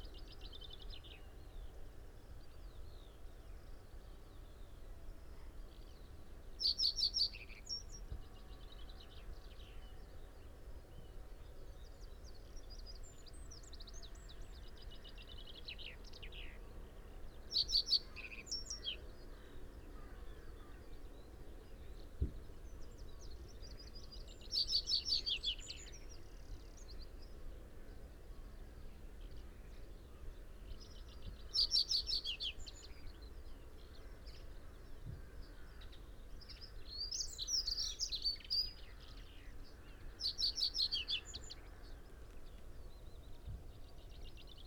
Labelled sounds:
Common Reed Bunting (Emberiza schoeniclus)
- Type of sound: song